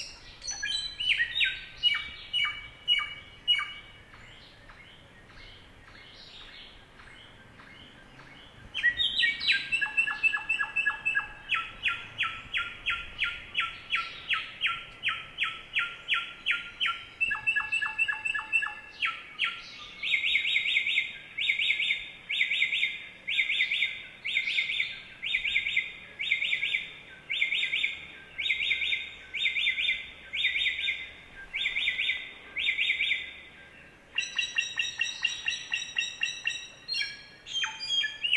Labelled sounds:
Bare-throated Whistler (Pachycephala nudigula)
- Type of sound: song